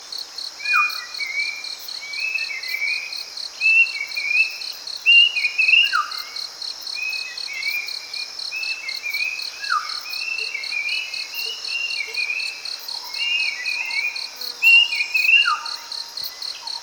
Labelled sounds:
Rusty-breasted Cuckoo (Cacomantis sepulcralis)
- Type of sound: Song
- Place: Subo, Apui, Alor, Indonesia
- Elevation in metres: 1000
- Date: 2009-12-04 08:00